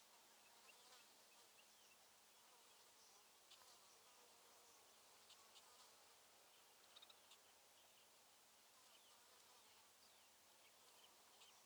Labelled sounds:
Snow Bunting (Plectrophenax nivalis)